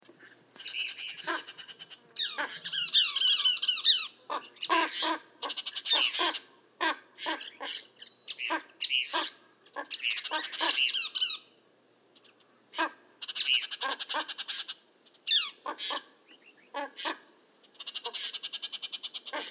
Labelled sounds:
Cassin's Kingbird (Tyrannus vociferans)
- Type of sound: alarm call, call
- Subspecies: vociferans
- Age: adult
- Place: Portal, Arizona, United States
- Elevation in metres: 1400
- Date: 2020-06-17 07:36
- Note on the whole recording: up to five Cassin's Kingbirds mobbing a Common Raven perched on top of a 15 m Arizona Cypress at the start, some of the kingbirds fighting amongst themselves as well; the Raven then took off at 0:54, being mobbed in flight, and took a more distant perch, taking off again after 1:32 and coming back over; this type of raven call is typical of what the ravens give when being mobbed in flight, which is a daily event around here, but difficult to predict; also being mobbed by Bullock's Oriole while perched